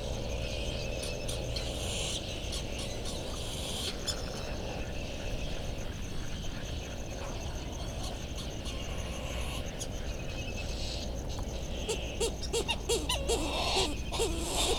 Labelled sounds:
Bonin Petrel (Pterodroma hypoleuca)